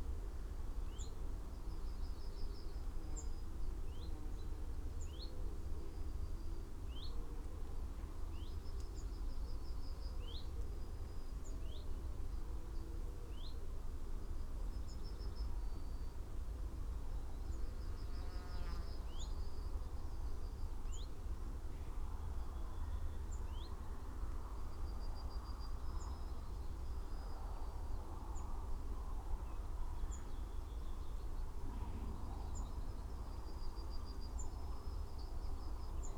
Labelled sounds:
Common Chiffchaff (Phylloscopus collybita)